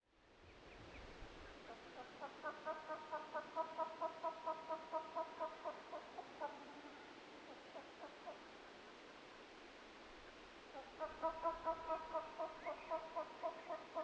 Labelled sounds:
Black Grouse (Lyrurus tetrix)
- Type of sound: call
- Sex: female
- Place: Puhatu, Alutaguse Rural Municipality, Ida-Viru County, Estonia
- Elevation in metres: 40
- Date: 2023-04-29 21:30